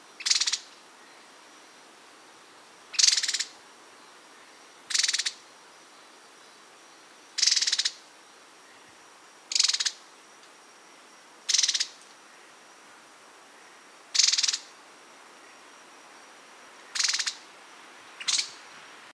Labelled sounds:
Scalloped Antbird (Myrmoderus ruficauda)
- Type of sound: alarm call